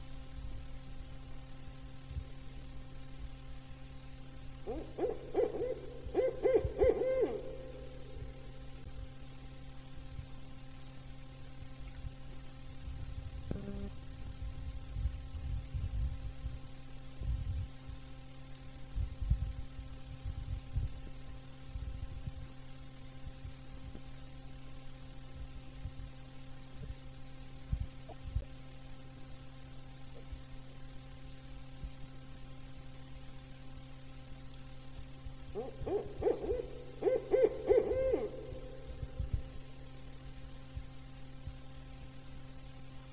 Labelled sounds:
Barred Owl (Strix varia)
- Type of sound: call